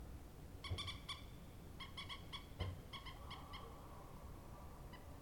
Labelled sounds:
Common Moorhen (Gallinula chloropus)
- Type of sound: nocturnal flight call
- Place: Ferrol (cerca de Narón), A Coruña, Galicia, Spain
- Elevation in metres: 10
- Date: 2021-05-19 22:30